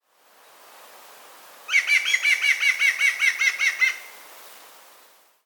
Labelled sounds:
European Green Woodpecker (Picus viridis)
- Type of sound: song
- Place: Genova, Città Metropolitana di Genova, Liguria, Italy
- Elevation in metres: 440
- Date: 2021-02-12 07:43